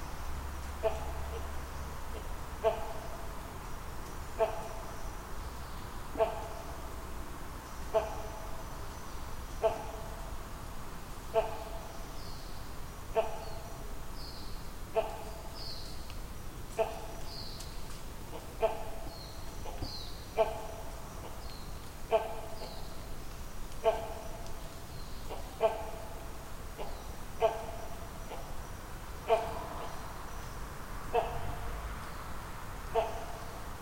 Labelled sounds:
Great Hornbill (Buceros bicornis)
- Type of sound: call